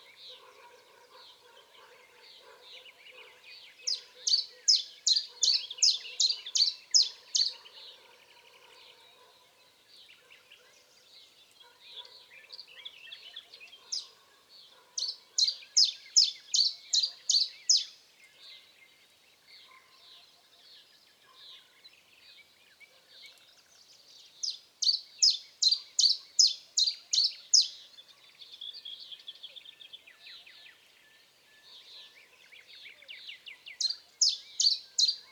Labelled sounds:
Common Chiffchaff (Phylloscopus collybita)
- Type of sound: song